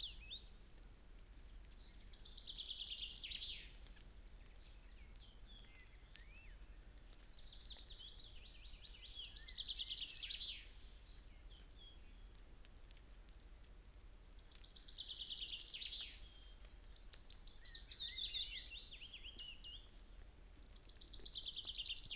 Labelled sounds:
Willow Warbler (Phylloscopus trochilus)
- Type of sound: song